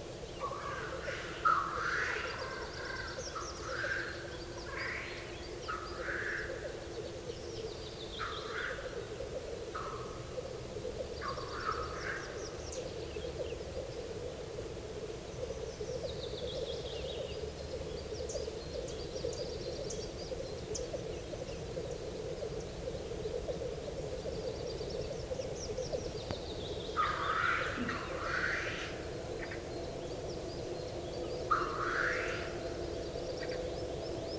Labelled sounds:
Black Grouse (Lyrurus tetrix)
- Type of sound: song